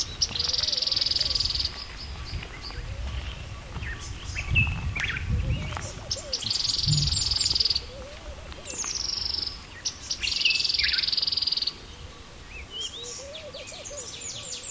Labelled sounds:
Namaqua Warbler (Phragmacia substriata)
- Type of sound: song
- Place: Cradock, Stormberg District, Eastern Cape, South Africa
- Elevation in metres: 800
- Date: 2016-02-28 07:30
- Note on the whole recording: About 3 birds seen calling from a reed bed near the roadside in the early morning in summer